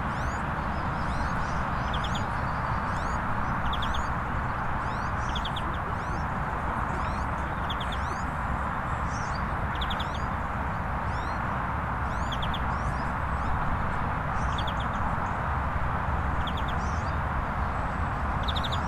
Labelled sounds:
European Serin (Serinus serinus)
- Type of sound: call